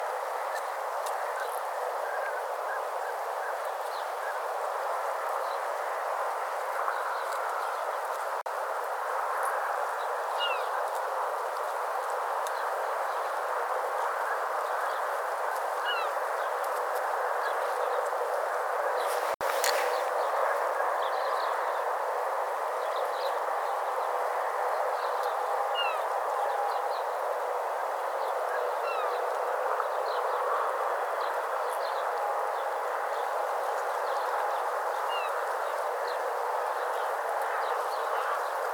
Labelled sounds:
Northern Pintail (Anas acuta)
- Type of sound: call, hee
- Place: Kearny, Bergen County, New Jersey, United States
- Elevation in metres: 0
- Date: 2021-01-01 08:00